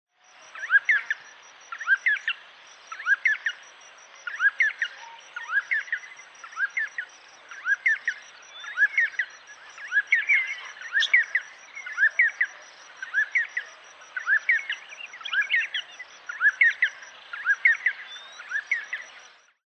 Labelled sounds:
White-browed Robin-Chat (Cossypha heuglini)
- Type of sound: song
- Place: Same - Kisiwani road, Kilimanjaro, Tanzania
- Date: 2019-11-06 16:30